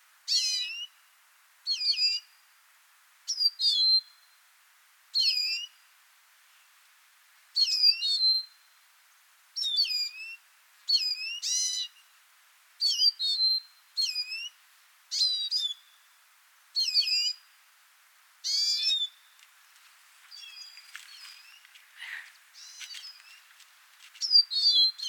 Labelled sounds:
Lesser Goldfinch (Spinus psaltria)